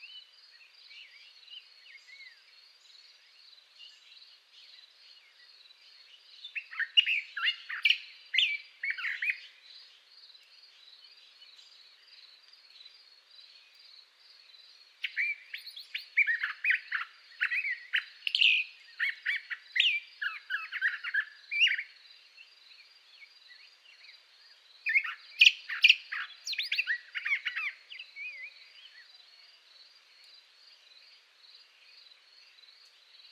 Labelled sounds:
Curve-billed Thrasher (Toxostoma curvirostre)
- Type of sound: song